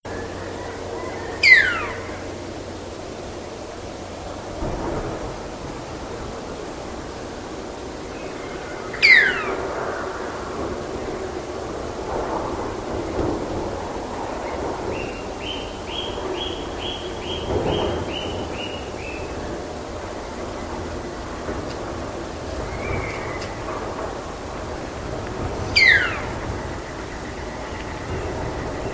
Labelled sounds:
Buff-throated Woodcreeper (Xiphorhynchus guttatus)
- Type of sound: call
- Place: Rosário Oeste, Mato Grosso, Brazil
- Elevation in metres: 200
- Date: 2013-08-06 09:00